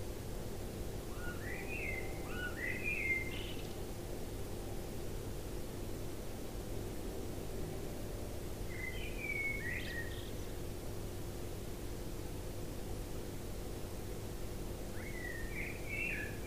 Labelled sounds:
Common Blackbird (Turdus merula)
- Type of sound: song